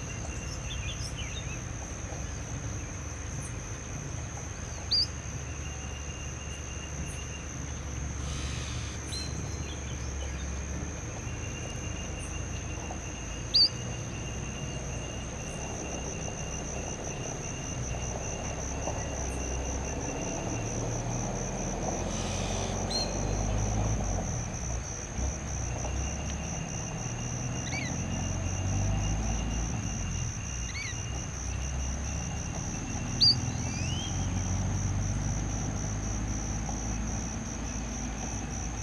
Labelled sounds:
Tropical Pewee (Contopus cinereus)
- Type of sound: call